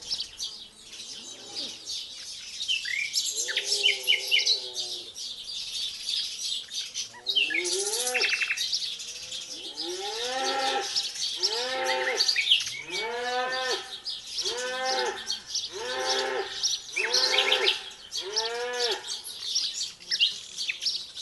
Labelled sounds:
House Sparrow (Passer domesticus)